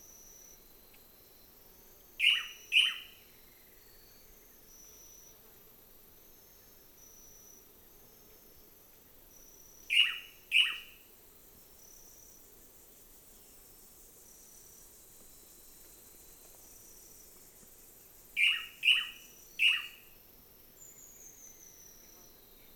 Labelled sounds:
Blue Manakin (Chiroxiphia caudata)
- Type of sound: song